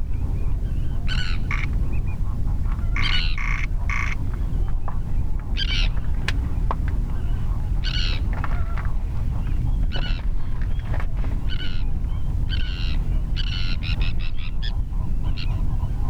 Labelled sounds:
Sandwich Tern (Thalasseus sandvicensis)
- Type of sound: flight call
- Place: Mas d'Agon, Camargue, France
- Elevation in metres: 0
- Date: 2023-07-20 09:00